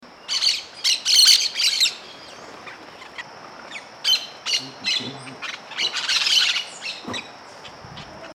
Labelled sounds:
Yellow-chevroned Parakeet (Brotogeris chiriri)
- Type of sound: call
- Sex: female, male
- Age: adult
- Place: Santo Antônio do Pinhal, São Paulo, Brazil
- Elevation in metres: 1100
- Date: 2020-05-14 07:00